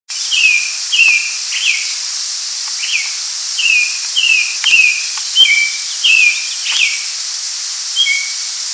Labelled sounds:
American Robin (Turdus migratorius)
- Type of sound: song
- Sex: male
- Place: South Fork of Cave Creek Canyon, Chiricahua Mountains, Cochise County, Arizona, United States
- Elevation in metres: 1600
- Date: 2012-05-22 13:30
- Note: Amplification and high pass filters used in Audacity